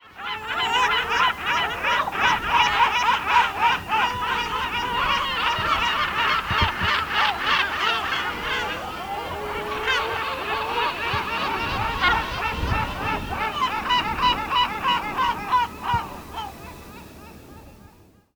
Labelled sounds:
Yellow-legged Gull (Larus michahellis)
- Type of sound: call, song
- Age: adult
- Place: Marseille, Bouches-du-Rhone, Provence-Alpes-Côte d'Azur, France
- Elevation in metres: 0
- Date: 2023-03-07